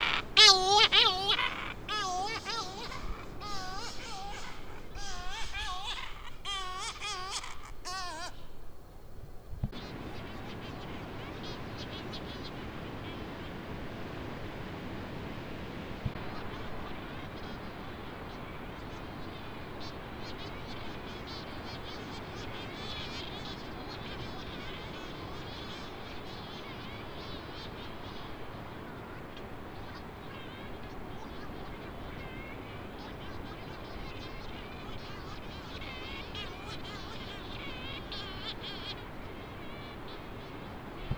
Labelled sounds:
Cory's Shearwater (Calonectris borealis)
- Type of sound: nocturnal flight call, song
- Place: Fajã da Serreta, Angra do Heroísmo, Azores, Portugal
- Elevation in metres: 50
- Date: 2022-04-30 20:27